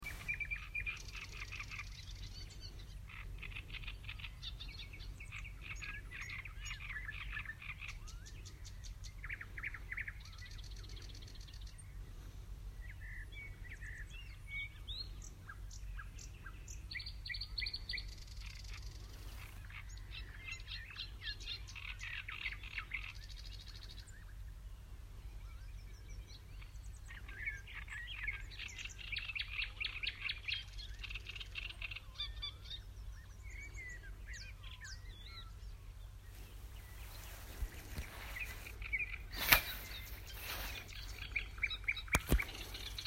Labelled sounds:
Great Reed Warbler (Acrocephalus arundinaceus)
- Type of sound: song
- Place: Hammarby, Mörbylånga Municipality, Kalmar län, Sweden
- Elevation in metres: 0
- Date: 2018-05-19 19:20